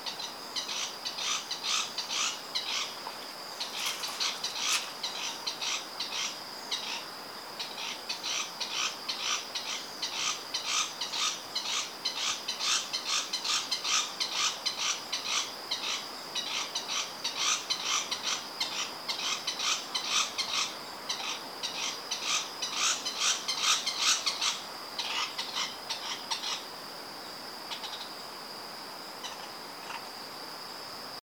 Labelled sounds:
Streak-breasted Treehunter (Thripadectes rufobrunneus)
- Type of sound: song